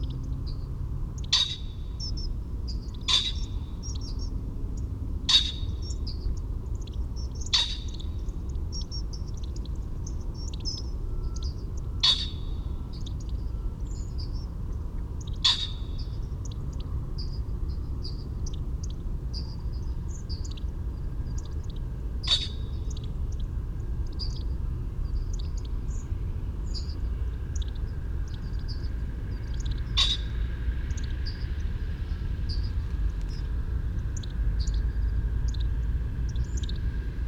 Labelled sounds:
Common Pheasant (Phasianus colchicus)
- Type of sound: call